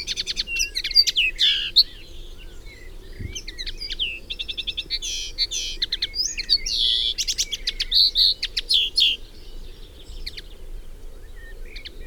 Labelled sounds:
Common Linnet (Linaria cannabina)